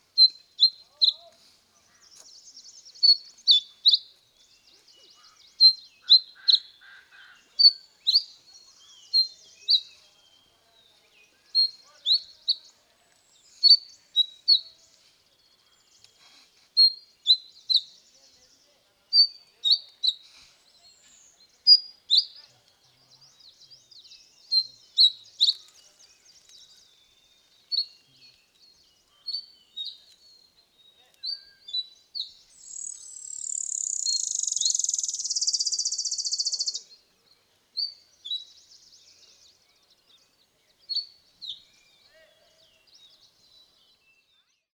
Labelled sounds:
Rufous-gorgeted Flycatcher (Ficedula strophiata)
- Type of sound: song